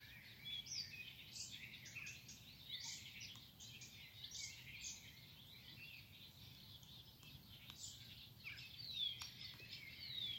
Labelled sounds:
Blyth's Reed Warbler (Acrocephalus dumetorum)
- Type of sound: song
- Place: Lektorsstigen (near Stockholm), Stockholm Municipality, Stockholms län, Sweden
- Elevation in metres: 20
- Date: 2021-05-29 08:30